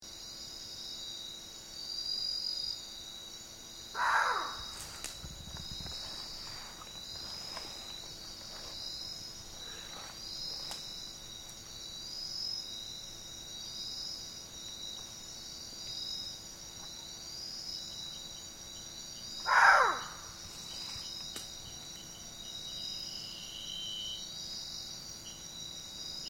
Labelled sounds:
Philippine Frogmouth (Batrachostomus septimus)
- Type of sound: song
- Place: Mindanao; Zamboanga, Pasonanca Watershed Reserve, Japa, Philippines
- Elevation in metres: 550
- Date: 2009-12-12
- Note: Previously published on AVoCet as AV10892. Certainty: slightly less than 100%. ID determined by: not specifically indicated; recordist normally sees birds recorded and indicates if any question. GPS: recordist's estimate. could be calls